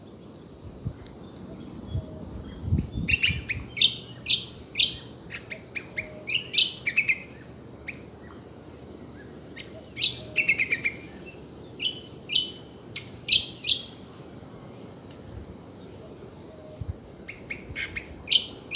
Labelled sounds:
Brown Honeyeater (Lichmera indistincta)
- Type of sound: song
- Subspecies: indistincta
- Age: adult
- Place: Nightcliff, Darwin Municipality, Northern Territory, Australia
- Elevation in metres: 10
- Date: 2022-04-02 17:33